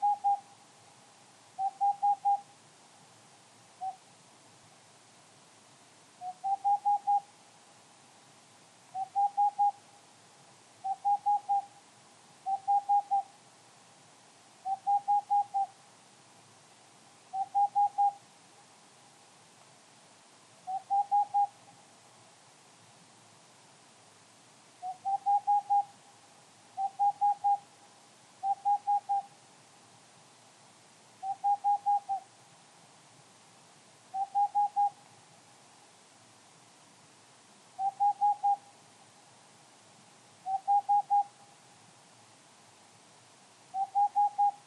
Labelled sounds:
Boreal Owl (Aegolius funereus)
- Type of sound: song